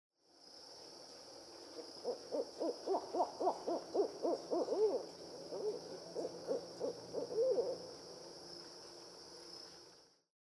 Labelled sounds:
Barred Owl (Strix varia)
- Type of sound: call
- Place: Bear Lake trail, Everglades National Park, Florida, United States
- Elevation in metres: 0
- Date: 2014-02-07 06:18
- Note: from trail along mangrove-lined canal